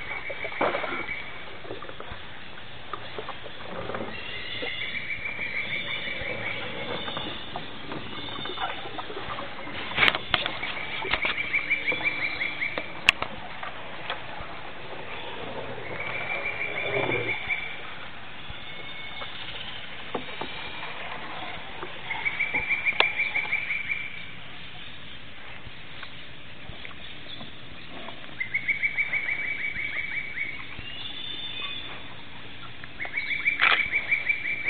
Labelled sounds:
Black-banded Woodcreeper (Dendrocolaptes picumnus)
- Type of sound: song